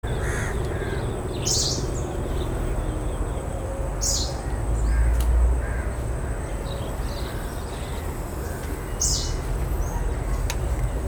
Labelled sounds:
Green Warbler (Phylloscopus nitidus)
- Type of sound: call
- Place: Bardez (near Calangute), North Goa, Goa, India
- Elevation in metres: 10
- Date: 2014-11-15 08:00